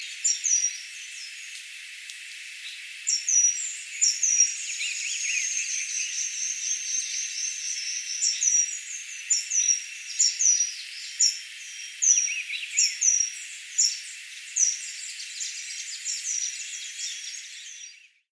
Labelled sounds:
Scale-throated Hermit (Phaethornis eurynome)
- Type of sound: song
- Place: Serra dos Órgãos National Park - RJ, Brazil
- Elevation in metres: 1400
- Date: 2015-10-02 12:00